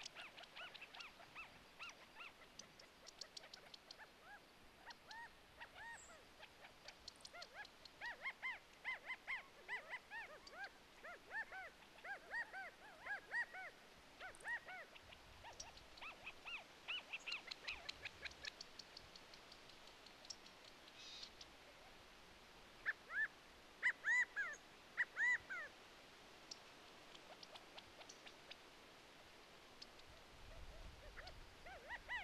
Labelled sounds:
California Quail (Callipepla californica)